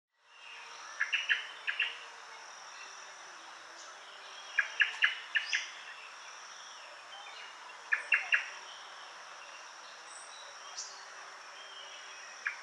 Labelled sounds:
Indian Blackbird (Turdus simillimus)
- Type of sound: call
- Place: Deshadan Mountain Resort, Munnar, Idukki County, Kerala, India
- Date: 2017-04-14 18:00
- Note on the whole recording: ID certainty 60%